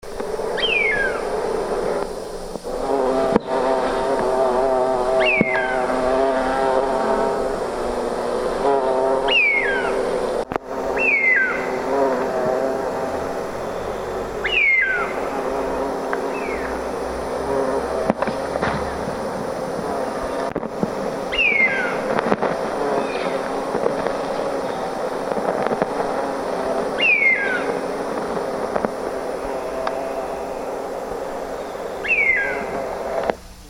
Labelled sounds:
Crane Hawk (Geranospiza caerulescens)
- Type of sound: call
- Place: Chacras, El Oro, Ecuador
- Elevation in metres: 20
- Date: 2000-08-21 09:00